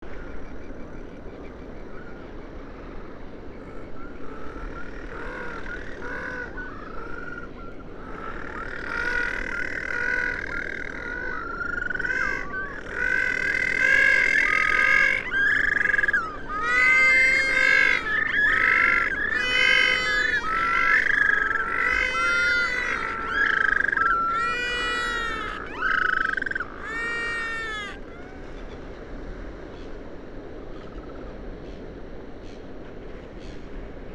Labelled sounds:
Little Penguin (Eudyptula minor)
- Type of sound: call
- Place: Harington Point, Dunedin City, Otago, New Zealand
- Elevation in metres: 70
- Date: 2013-10-10 21:30